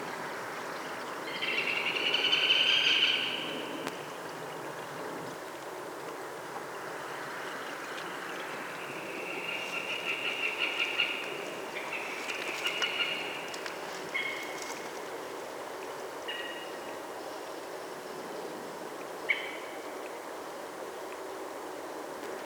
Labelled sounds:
Northern Goshawk (Accipiter gentilis)
- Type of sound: call, flight call, song
- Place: Gambaiseuil, Yvelines, Île-de-France, France
- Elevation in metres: 150
- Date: 2018-01-03 08:00